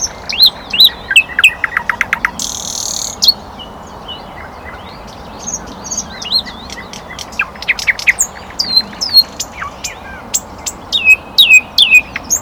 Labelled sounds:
Thrush Nightingale (Luscinia luscinia)
- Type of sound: song